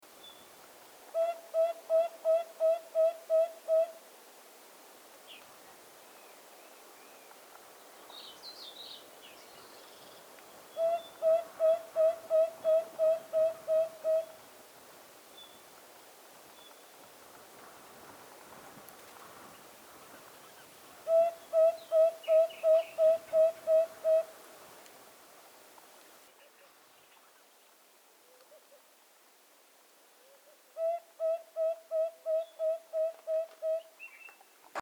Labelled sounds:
Acacia Pied Barbet (Tricholaema leucomelas)
- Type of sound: song
- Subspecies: centralis
- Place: R358 North of Pofadder, South Africa
- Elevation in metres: 700
- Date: 2019-10-26 06:06